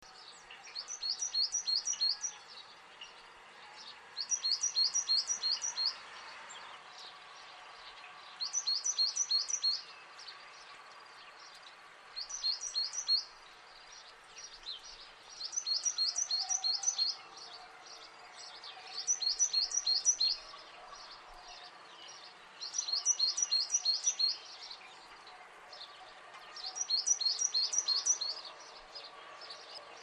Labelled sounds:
Coal Tit (Periparus ater)
- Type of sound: song
- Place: Montalegre, Vila Real, Portugal
- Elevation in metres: 950
- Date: 2018-07-08 08:00